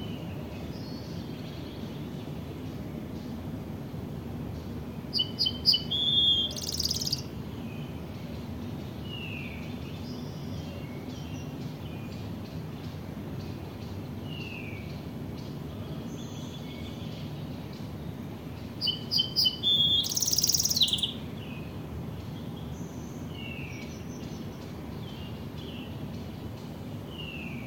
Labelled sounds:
Song Sparrow (Melospiza melodia)
- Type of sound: song